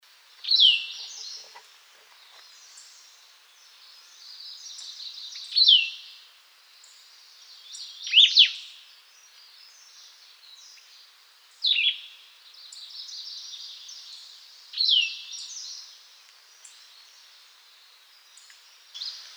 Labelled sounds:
Blue-headed Vireo (Vireo solitarius)
- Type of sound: song
- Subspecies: solitarius
- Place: Moberly Lake Provincial Park, near Chetwynd, British Columbia, Canada
- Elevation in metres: 700
- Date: 2014-06-20 08:51